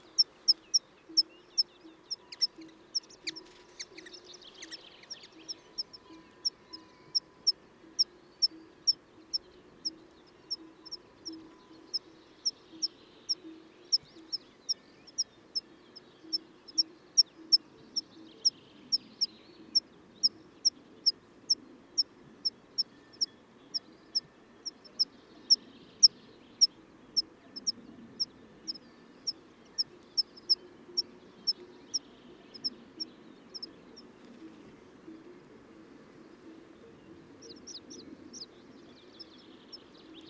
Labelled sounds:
Water Pipit (Anthus spinoletta)
- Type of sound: alarm call
- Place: Le Reposoir, Haute-Savoie, Auvergne-Rhône-Alpes, France
- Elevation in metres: 1800
- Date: 2020-06-13 07:30